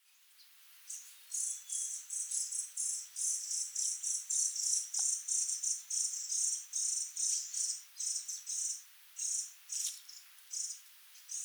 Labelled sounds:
Sooty Babbler (Stachyris herberti)
- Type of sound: call
- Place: Green Climbers Home, Thakhek, Khammouane, Laos
- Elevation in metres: 220
- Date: 2022-02-25 08:45